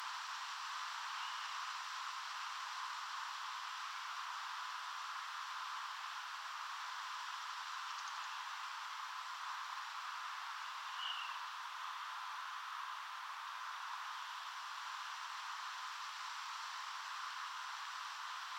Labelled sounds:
Water Rail (Rallus aquaticus)
- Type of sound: nocturnal flight call
- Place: Arrondissement de Compiègne (near Candor), Oise, Hauts-de-France, France
- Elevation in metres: 70
- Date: 2022-05-09 00:30
- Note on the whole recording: Nocmig : enregistreur Zoom H5, micros omnidirectionnels (stéréo), high pass filter 1000 Hz Habitat : village, openfields, boisements SNR : 16 dB (ISO/ITU)